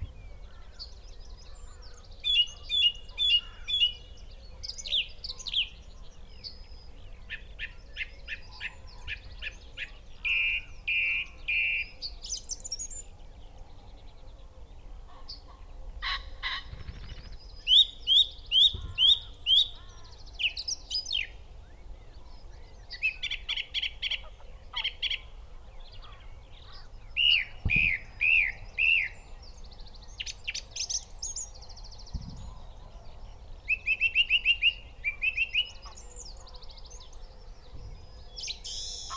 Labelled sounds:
Song Thrush (Turdus philomelos)
- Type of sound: song